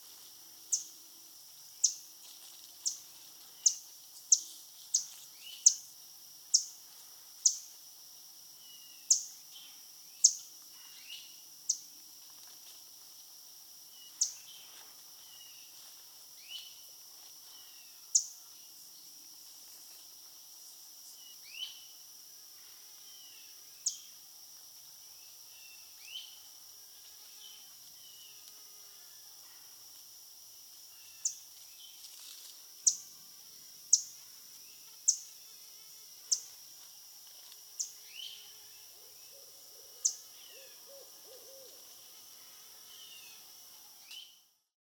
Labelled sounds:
American Redstart (Setophaga ruticilla)
- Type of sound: call